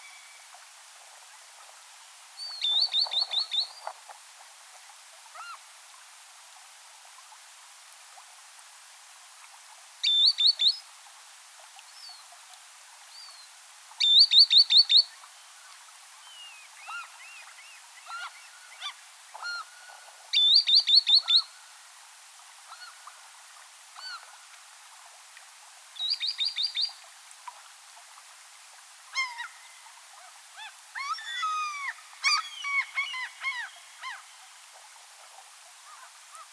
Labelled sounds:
Green Sandpiper (Tringa ochropus)
- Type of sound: call